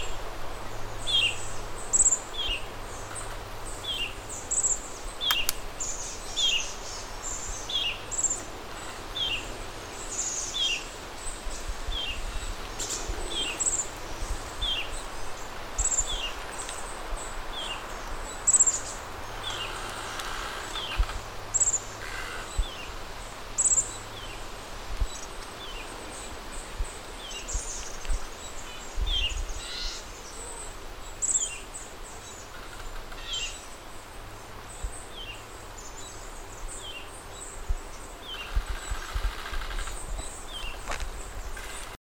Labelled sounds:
Purple Finch (Haemorhous purpureus)
- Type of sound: call